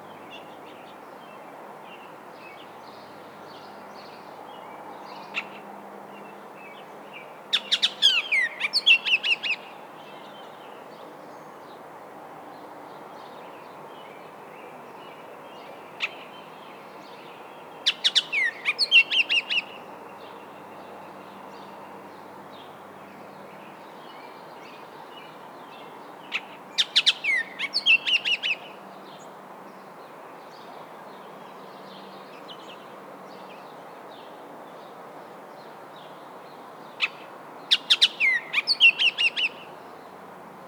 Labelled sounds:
Bullock's Oriole (Icterus bullockii)